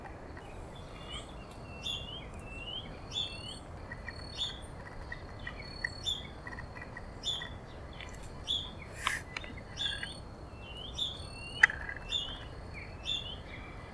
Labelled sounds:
White-bellied Seedeater (Sporophila leucoptera)
- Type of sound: song
- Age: adult
- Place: São Sebastião, Praia da Juréia São Paulo-SP Brasil, Brazil
- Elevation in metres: 10
- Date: 2022-09-29 9:41
- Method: in the hand